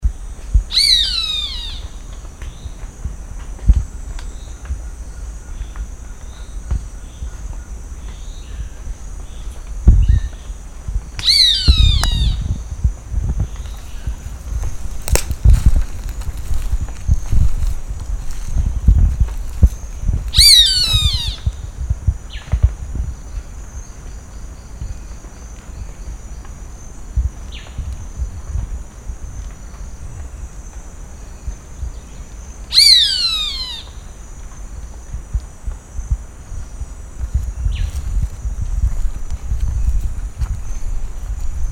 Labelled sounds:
Roadside Hawk (Rupornis magnirostris)
- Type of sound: call
- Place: Amigos de Osa, Piro, Peninsula de Osa, Puntarenas, Costa Rica
- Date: 2009-06-26